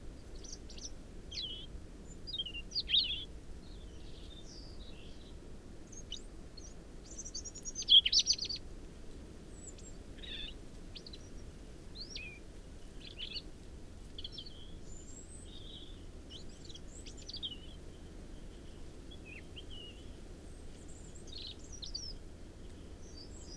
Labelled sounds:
European Robin (Erithacus rubecula)
- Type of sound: song
- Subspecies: melophilus
- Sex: male
- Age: adult
- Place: Ryedale District, (near West Lutton), North Yorkshire, England, United Kingdom
- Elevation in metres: 150
- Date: 2020-10-02 06:49
- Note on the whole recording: Robin song ... dpa 4060s in parabolic to MixPre3 ... not edited ... background noise